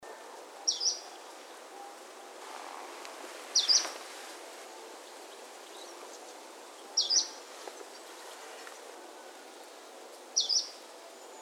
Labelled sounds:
Hume's Leaf Warbler (Phylloscopus humei)
- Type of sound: call
- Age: adult
- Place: Geldermalsen, West Betuwe, Gelderland, Netherlands
- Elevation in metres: 10
- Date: 2020-11-29 09:30